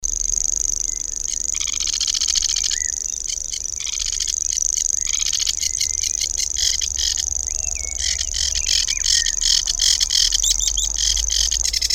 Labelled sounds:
Sedge Warbler (Acrocephalus schoenobaenus)
- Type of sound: song
- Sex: male
- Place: Dervaig, Argyll and Bute, Scotland, United Kingdom
- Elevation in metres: 0
- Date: 2011-05-01 21:35
- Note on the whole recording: Sedge warbler and grasshopper warbler soundscape ... not filtered ... parabolic ... lots of background noise